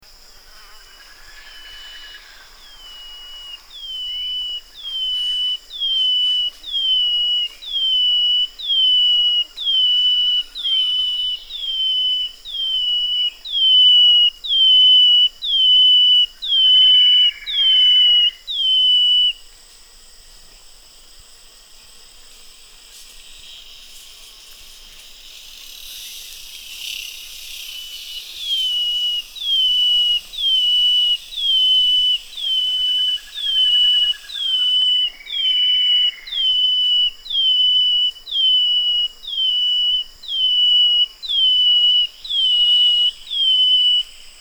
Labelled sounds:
Brown-headed Greenlet (Hylophilus brunneiceps)
- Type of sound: song
- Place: Colombia Mitu, Vaupes, Colombia
- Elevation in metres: 190
- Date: 2011-06-09 08:45